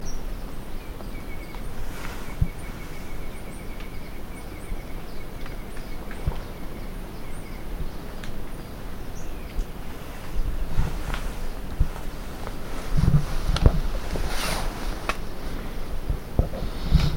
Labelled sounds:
Equatorial Antpitta (Grallaria saturata)
- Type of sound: song
- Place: Reserva Yanacocha, Pichincha, Ecuador
- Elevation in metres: 3800
- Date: 2023-10-25 06:58